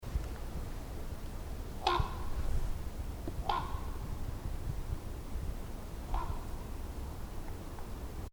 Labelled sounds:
Northern Raven (Corvus corax)
- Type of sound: flight call
- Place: Naturpark Stromberg-Heuchelberg, Baden-Württemberg, Germany
- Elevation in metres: 400
- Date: 2012-12-03
- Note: Mixed forest. Straight flight just above canopy